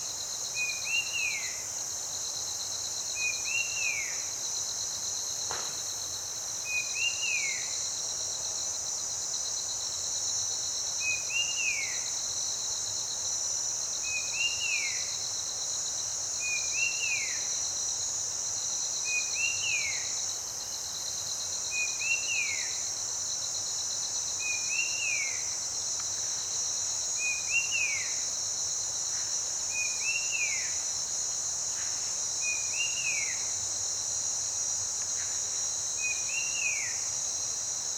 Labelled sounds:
Brown-capped Babbler (Pellorneum fuscocapillus)
- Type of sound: song